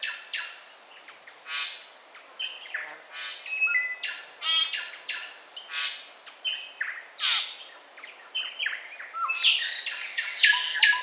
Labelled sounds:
Hair-crested Drongo (Dicrurus hottentottus)
- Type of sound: song